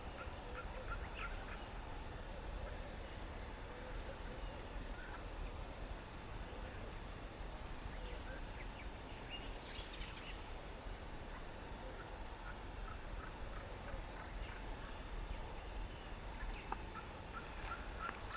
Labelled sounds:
Northern Black Korhaan (Afrotis afraoides)
- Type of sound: call